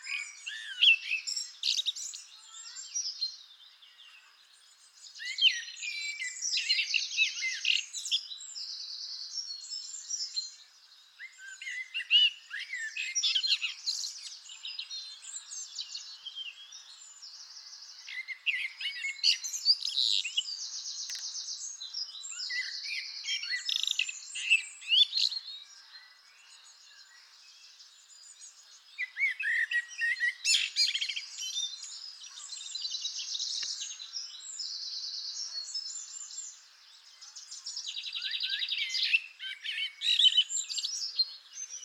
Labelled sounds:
Common Blackbird (Turdus merula)
- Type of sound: song